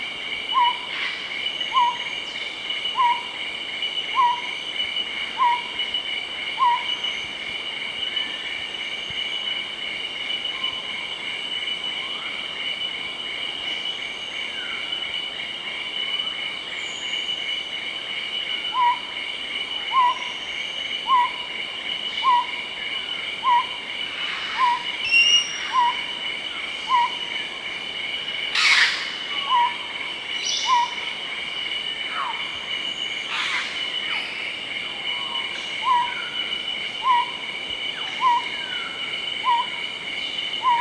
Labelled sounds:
Sao Tome Scops Owl (Otus hartlaubi)
- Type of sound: song
- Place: Ribeira Porco Top E, Príncipe, Sao Tome
- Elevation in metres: 260
- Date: 2016-07-03 18:05